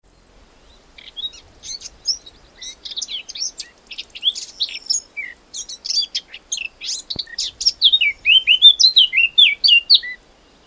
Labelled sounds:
Eurasian Blackcap (Sylvia atricapilla)
- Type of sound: song
- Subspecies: atricapilla
- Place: Domaine du Rey, Lignairolles, France
- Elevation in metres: 300
- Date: 2011-05-11
- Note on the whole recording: Singing from a bush row, sorry about the wind